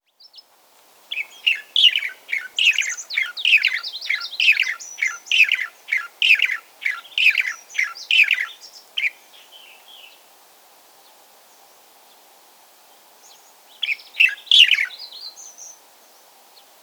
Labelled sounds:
Light-vented Bulbul (Pycnonotus sinensis)
- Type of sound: song, subsong
- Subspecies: sinensis
- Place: 大宁水库及其东部永定河废弃河道, Beijing, China
- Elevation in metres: 70
- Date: 2023-05-07 15:30